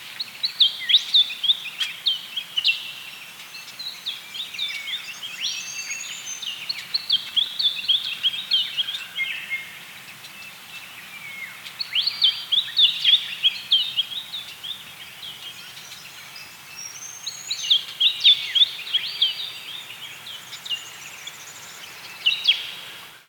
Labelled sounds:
Flame Robin (Petroica phoenicea)
- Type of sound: song
- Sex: male
- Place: Tasman Bay National Park Lookout, Tasmania, Australia
- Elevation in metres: 170
- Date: 2017-08-21 07:30
- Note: Several males calling. Females also present